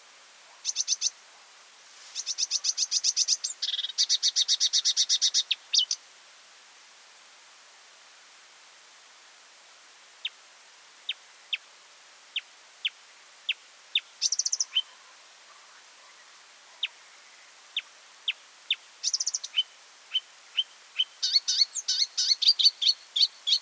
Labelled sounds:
Marsh Warbler (Acrocephalus palustris)
- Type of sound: song